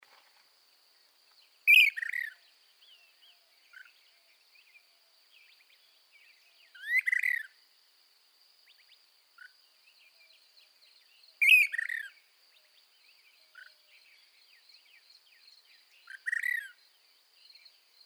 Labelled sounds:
Brown-crested Flycatcher (Myiarchus tyrannulus)
- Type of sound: dawn song
- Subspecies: magister
- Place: Portal, Arizona, United States
- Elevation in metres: 1400
- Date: 2012-07-03 04:41